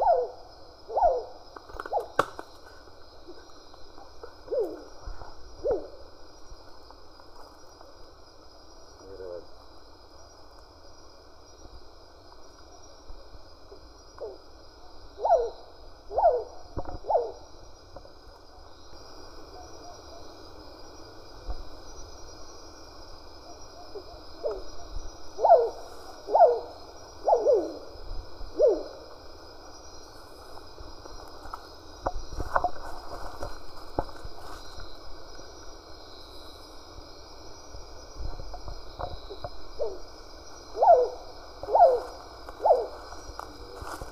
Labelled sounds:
Mottled Owl (Strix virgata)
- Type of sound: call